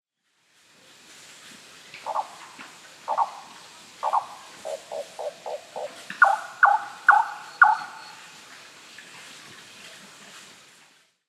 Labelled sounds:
Large-tailed Nightjar (Caprimulgus macrurus)
- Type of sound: call
- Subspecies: schlegelii
- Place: Mango Lagoon, Oyala-Thumotang NP, Queensland, Australia
- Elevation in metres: 80
- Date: 2018-08-30 04:00
- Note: Croaking and pulsing call, followed by a few typical song notes